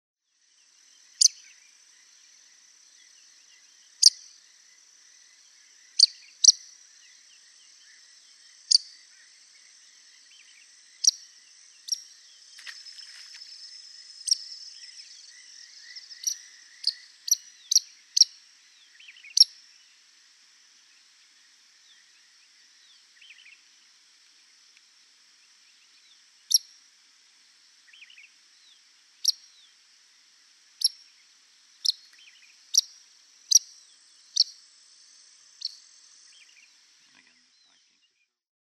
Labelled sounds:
Pied Kingfisher (Ceryle rudis)